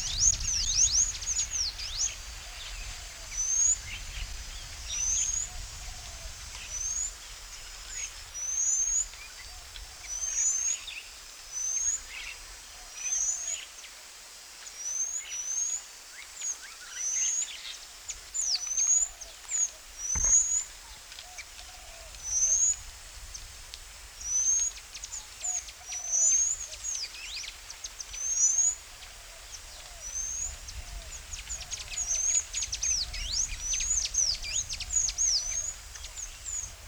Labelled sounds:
Small Minivet (Pericrocotus cinnamomeus)
- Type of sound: song